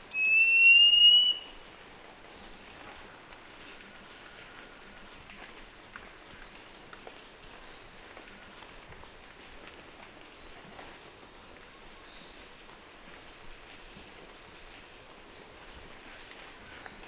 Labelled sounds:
Crested Eagle (Morphnus guianensis)
- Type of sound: call